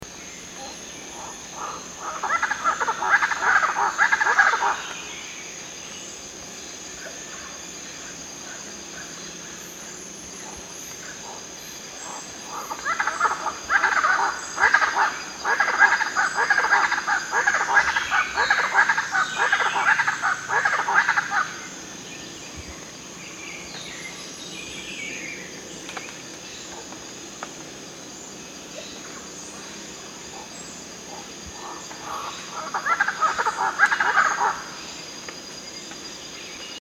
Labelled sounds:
Speckled Chachalaca (Ortalis guttata)
- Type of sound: song
- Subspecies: guttata
- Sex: female, male
- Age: adult
- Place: Tabatinga, Amazonas, Brazil
- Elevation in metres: 90
- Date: 2020-09-27 07:00